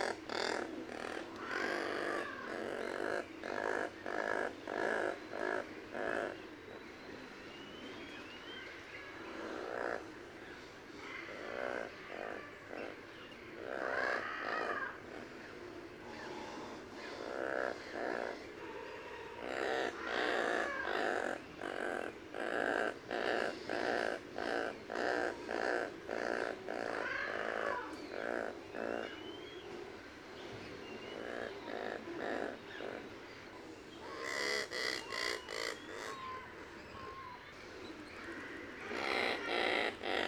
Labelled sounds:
Razorbill (Alca torda)
- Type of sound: call